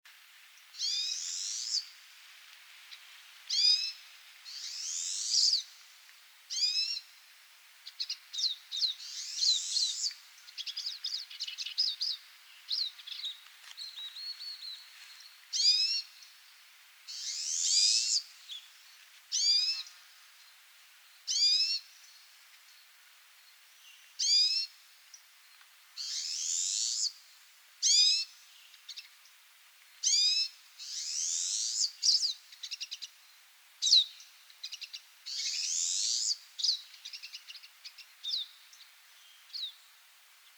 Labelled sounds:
Pine Siskin (Spinus pinus)
- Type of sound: call, song
- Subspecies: macropterus
- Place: Observatorio area, Sierra San Pedro Martir, Baja California, Mexico
- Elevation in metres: 2600
- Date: 2001-06-15 13:40
- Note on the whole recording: individual No 2 recorded here